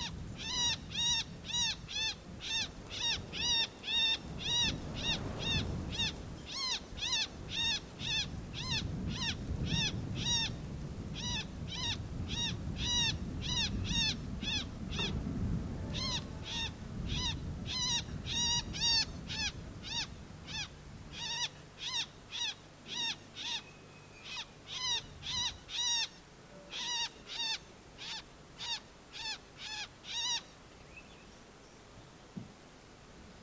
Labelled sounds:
Isabelline Shrike (Lanius isabellinus)
- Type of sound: call